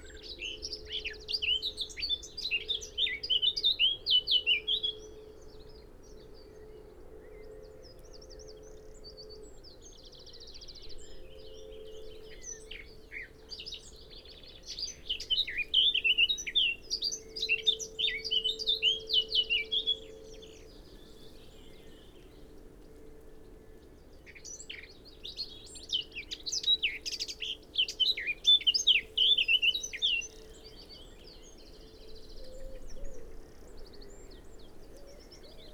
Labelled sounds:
Eurasian Blackcap (Sylvia atricapilla)
- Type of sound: song